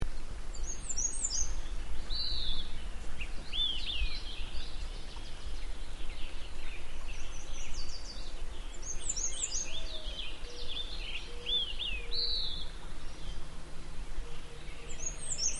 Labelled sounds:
American Redstart (Setophaga ruticilla)
- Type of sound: song
- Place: Antelope Valley, Sierra County, California, United States
- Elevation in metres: 1700
- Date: 2012-06-20 07:01
- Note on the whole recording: The "see-saw" song. Bird was singing in heavy brush in a damp meadow cut through by a seasonal stream